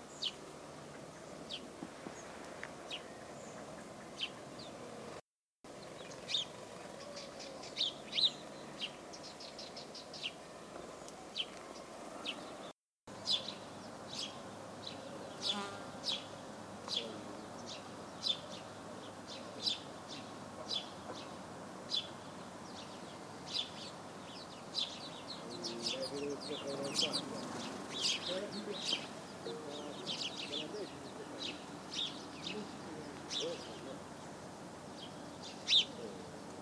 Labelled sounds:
Italian Sparrow (Passer italiae)
- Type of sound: call
- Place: Saint-Florent, Haute-Corse, Corse, France
- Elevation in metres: 0
- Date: 2016-08-04 07:30
- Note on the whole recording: Three cuts from same flock of c. 30 birds